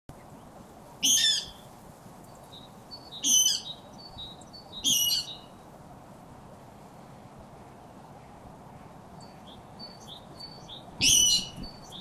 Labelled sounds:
Water Rail (Rallus aquaticus)
- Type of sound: call
- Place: Dahme-Spreewald (near Heidesee), Brandenburg, Germany
- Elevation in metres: 40
- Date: 2015-03-26 14:15